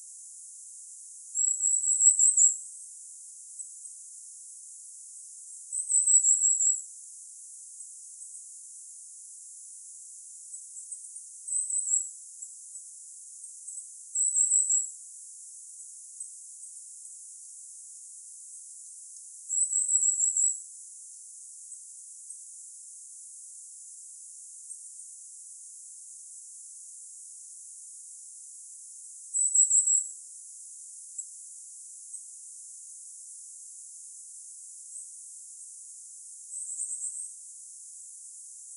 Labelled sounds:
Goldcrest (Regulus regulus)
- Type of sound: call